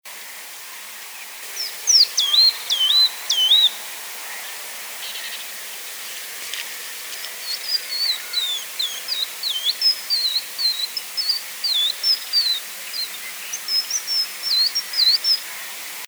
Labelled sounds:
Indian Spotted Creeper (Salpornis spilonota)
- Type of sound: song
- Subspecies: spilonotus
- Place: Northeast of Tal Chappar, Rajasthan, India
- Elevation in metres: 300
- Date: 2014-01-13 08:51
- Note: This species, now rare, seems to like mature natural Acacia groves. Same bird as on XC165824, XC165825